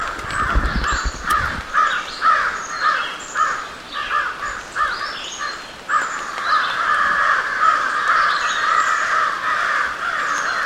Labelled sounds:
American Crow (Corvus brachyrhynchos)
- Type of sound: alarm call
- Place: Torsey Pond Nature Preserve, Readfield, Kennebec County, Maine, United States
- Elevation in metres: 100
- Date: 2016-06-16 10:15
- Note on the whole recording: Recorded in a wet, mixed northern hardwood forest shortly after light rain. The crows were mobbing a raptor but I wasn't able to see the raptor well enough to identify it before it flew off. Equipment: Sony PCM-M10 and a Sennheiser ME67. Edits to the file: trimmed and normalized to -3 dB